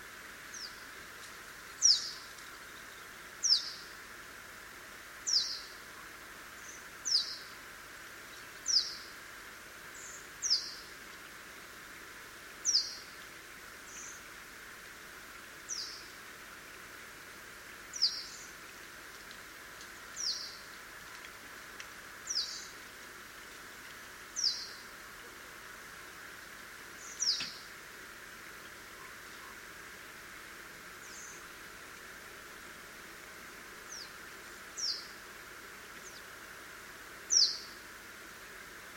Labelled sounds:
Common Reed Bunting (Emberiza schoeniclus)
- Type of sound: call
- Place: Straumsbukta SNI, Norway
- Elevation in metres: 10
- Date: 2013-09-25 05:00
- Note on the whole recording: Birch / Willow shrubbery Zoom H6 Telinga stereo PIP